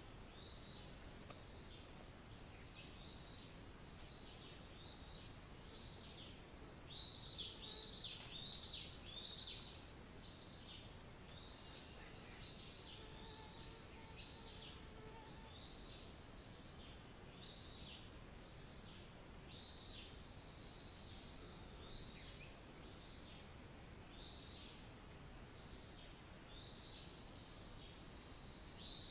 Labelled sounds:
Dot-backed Antbird (Hylophylax punctulatus)
- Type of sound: song